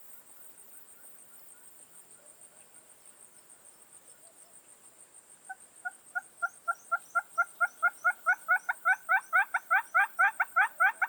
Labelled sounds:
Western Red-billed Hornbill (Tockus kempi)
- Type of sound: song